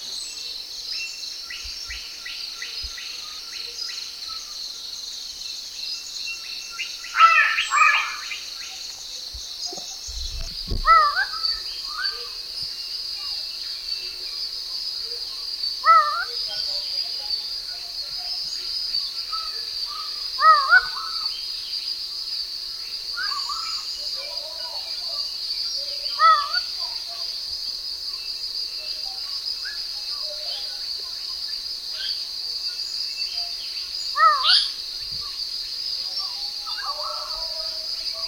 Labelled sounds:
Flores Crow (Corvus florensis)
- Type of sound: call